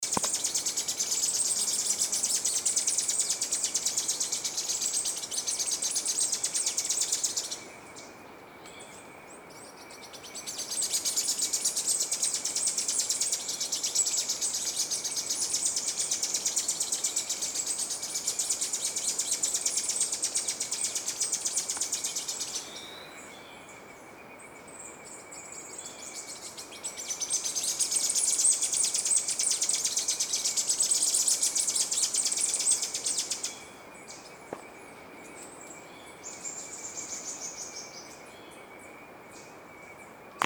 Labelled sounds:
Oleaginous Hemispingus (Sphenopsis frontalis)
- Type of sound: song
- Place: Azulita area Merida, Venezuela
- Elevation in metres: 2500
- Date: 2004-03-24 00:00